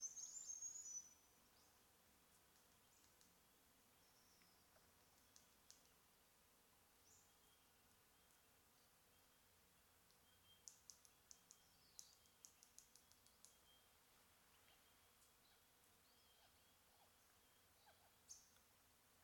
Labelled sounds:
Spotted Pardalote (Pardalotus punctatus)
- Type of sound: call
- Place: Victoria Dam (near Canning Mills), Western Australia, Australia
- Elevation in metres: 170
- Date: 2021-05-08 09:30
- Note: High-pass filter run in Audacity to remove background noise. 'Dripping' noise between 10 and 13 seconds caused by seeds or similar falling from a nearby tree. Numerous birds (perhaps three or four) calling from trees nearby to the recordist. Weather cold (13-14 degrees Celsius) and sunny, no cloud cover